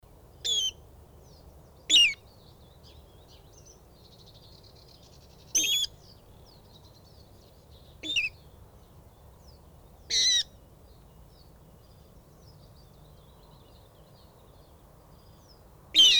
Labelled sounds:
Water Rail (Rallus aquaticus)
- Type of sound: alarm call, call
- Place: Houghton Regis, Central Bedfordshire, England, United Kingdom
- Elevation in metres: 120
- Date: 2000-05-02
- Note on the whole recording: Water rail ... not filtered ... parabolic ... background noise ... recorded in what was once an area of reed bed and marshland ... recorded early morning ... cassette to open reel to sdhc card